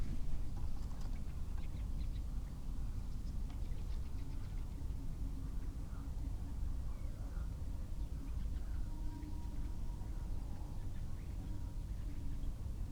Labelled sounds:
Fieldfare (Turdus pilaris)
- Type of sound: call, flight call, wing beats
- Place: Ryedale District (near West Lutton), North Yorkshire, England, United Kingdom
- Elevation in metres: 130
- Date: 2023-01-01 09:40